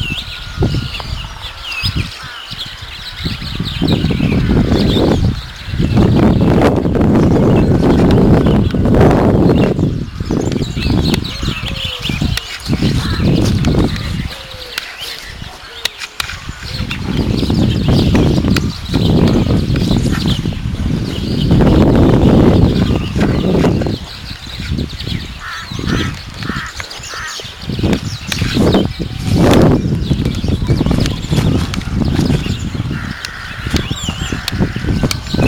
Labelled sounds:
Song Thrush (Turdus philomelos)
- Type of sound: song